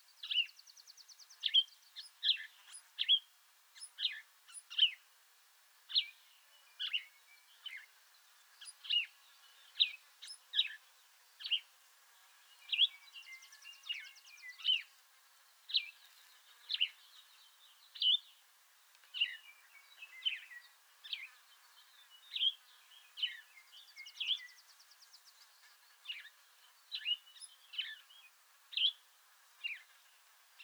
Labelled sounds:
Grey Vireo (Vireo vicinior)
- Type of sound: song